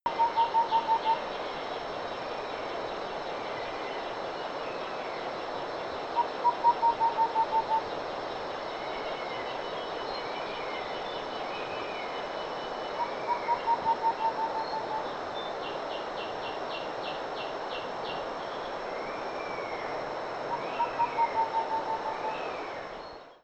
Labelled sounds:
Grey-hooded Babbler (Cyanoderma bicolor)
- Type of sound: song
- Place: Sarawak; Sri Aman Division, Batang Ai National Park, Lubang Baya field station, Malaysia
- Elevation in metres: 150
- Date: 2017-10-04 10:25
- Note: second growth clearing with ferns at forest edge Field Number: SWK2017 JRS 133